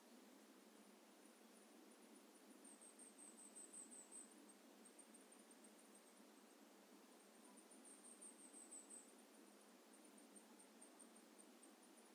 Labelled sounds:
Goldcrest (Regulus regulus)
- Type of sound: call, contact call, soft call
- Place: Bobingen / Schwettinger -in Bayern, Germany
- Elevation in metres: 516
- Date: 2020-11-21